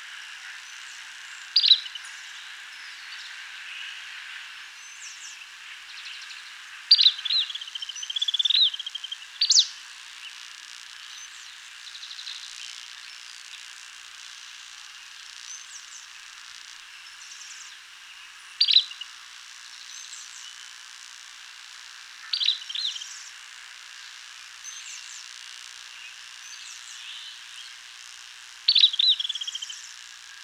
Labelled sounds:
Buff-breasted Flycatcher (Empidonax fulvifrons)